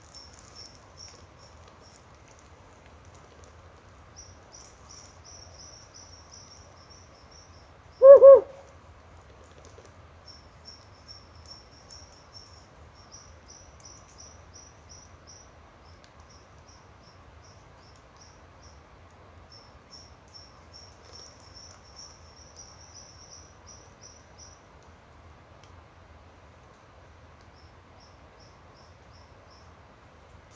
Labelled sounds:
Himalayan Owl (Strix nivicolum)